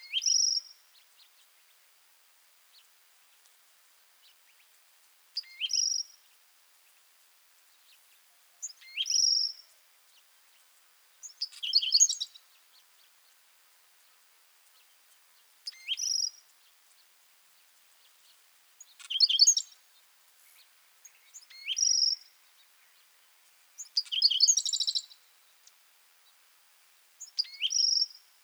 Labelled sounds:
Black-throated Sparrow (Amphispiza bilineata)
- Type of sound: song